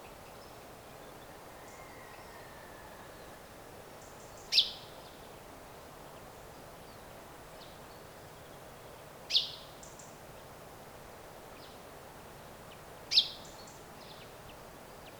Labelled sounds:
Common Chaffinch (Fringilla coelebs)